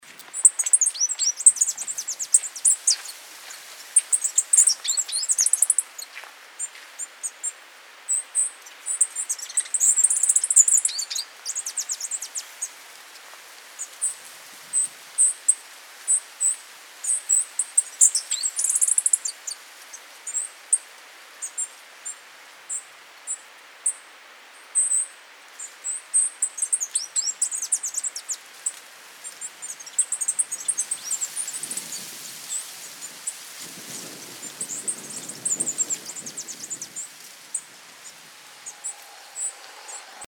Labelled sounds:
White-browed Hemispingus (Kleinothraupis auricularis)
- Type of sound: call
- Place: Cerro Chinguela, W slope, Piura, Peru
- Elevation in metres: 3100
- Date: 2014-06-13 06:30
- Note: Agitated calls in response to playback from a pair (same as in XC183908) that was seen well. Perched up in dense chusqueoid bamboo and low-stature temperate woodland near treeline. The population at this locality is the southern taxon H. (atropileus) auricularis, not the northerly H. a. atropileus, showing that the two do not change over at the Maranon